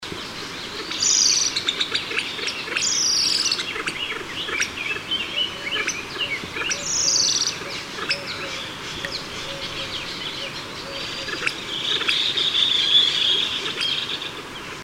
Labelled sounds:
Kalij Pheasant (Lophura leucomelanos)
- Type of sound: call
- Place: Sattal, Nainital, Uttarakhand, India
- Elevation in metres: 1300
- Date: 2013-05-20 07:00
- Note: male seen